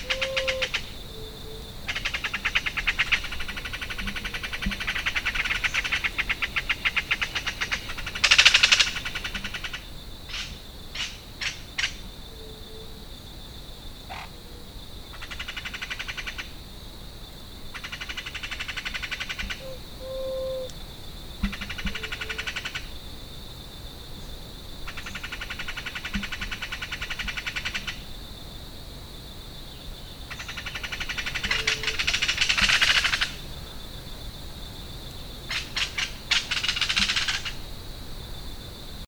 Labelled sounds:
Ringed Kingfisher (Megaceryle torquata)
- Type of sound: song